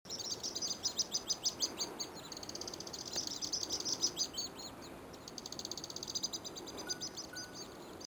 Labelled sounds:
Alpine Swift (Tachymarptis melba)
- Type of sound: song
- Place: Kavalaganahalli, Chikballapur, Karnataka, India
- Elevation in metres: 1100
- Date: 2018-05-13 09:00